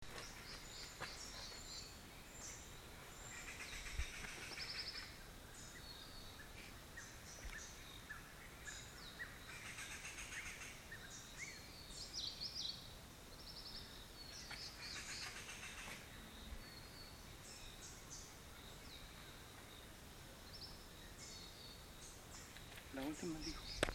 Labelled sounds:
Scrub Euphonia (Euphonia affinis)
- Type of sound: song
- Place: Apoyo Resort, Catarina, Departamento de Masaya, Nicaragua
- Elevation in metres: 140
- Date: 2017-09-25 07:00